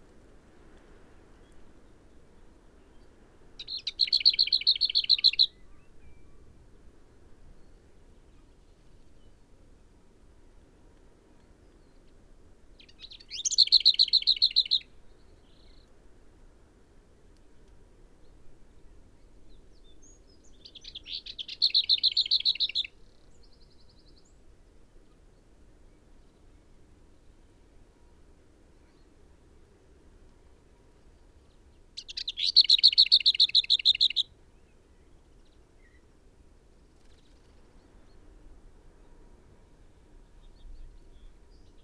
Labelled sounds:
Lesser Whitethroat (Curruca curruca)
- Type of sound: song